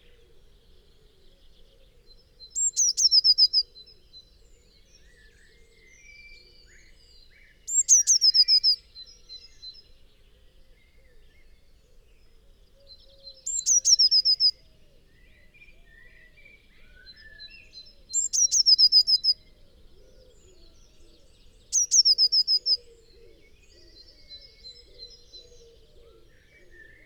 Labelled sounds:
Eurasian Blue Tit (Cyanistes caeruleus)
- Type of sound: song